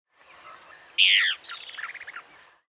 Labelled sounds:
Rufous-crowned Elaenia (Elaenia ruficeps)
- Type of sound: call
- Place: Zanderij, Airport area, Suriname
- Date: 2014-03-14